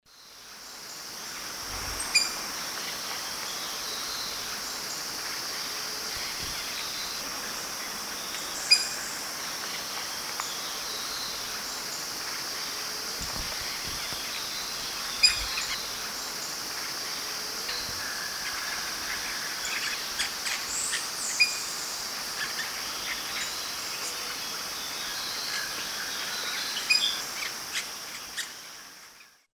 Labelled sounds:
Golden Grosbeak (Pheucticus chrysogaster)
- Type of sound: call, calls
- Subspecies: chrysogaster
- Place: Manabí: N of Río Ayampe, Ecuador
- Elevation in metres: 10